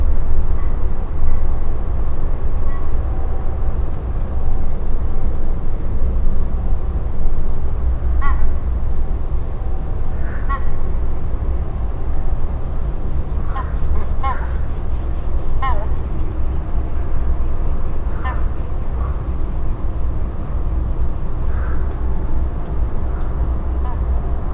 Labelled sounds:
Bar-headed Goose (Anser indicus)
- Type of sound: flight call
- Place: Maarn, Utrechtse Heuvelrug, Utrecht, Netherlands
- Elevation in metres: 10
- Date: 2019-06-19 03:30